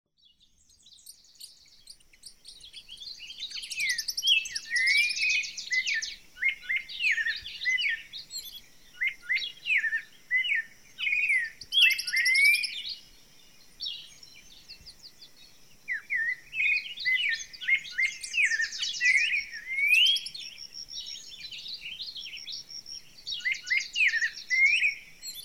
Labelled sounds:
Blue-grey Saltator (Saltator coerulescens)
- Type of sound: call
- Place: Atoyac de Álvarez, Guerrero, Mexico
- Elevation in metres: 1800
- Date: 2019-05-28 09:30